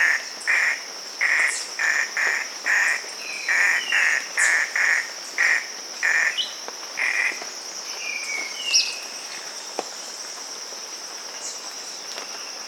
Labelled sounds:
Orange-fronted Barbet (Capito squamatus)
- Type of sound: call